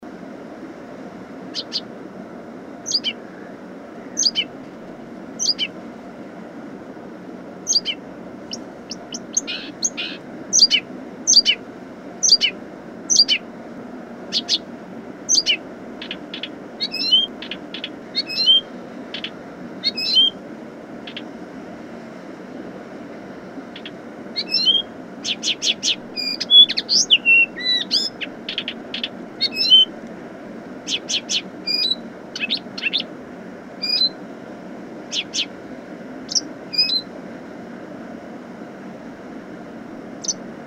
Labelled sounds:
Blyth's Reed Warbler (Acrocephalus dumetorum)
- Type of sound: song
- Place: Orup bæk, Vindbyholt, Denmark
- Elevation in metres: 2
- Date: 2010-06-12